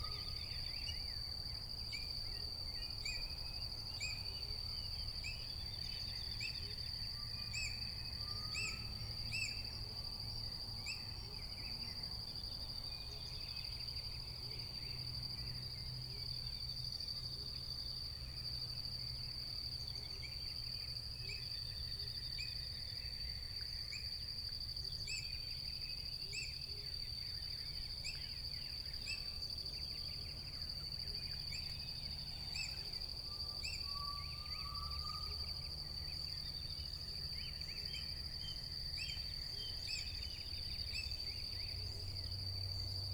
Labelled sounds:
Black-and-white Hawk-Eagle (Spizaetus melanoleucus)
- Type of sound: call
- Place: Trilha do tamanduá - Parque Estadual Altamiro de Moura Pacheco, Goianápolis - Goiás, Brazil
- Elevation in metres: 800
- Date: 2023-10-07 6:30